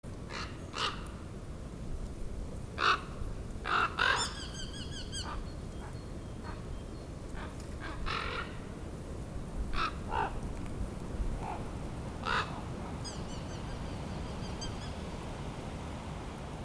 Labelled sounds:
Eurasian Hobby (Falco subbuteo)
- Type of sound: alarm call, flight call
- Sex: male
- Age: adult
- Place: Krasnoarmeysky District, Chuvashia, Russian Federation
- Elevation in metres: 160
- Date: 2020-05-06 09:00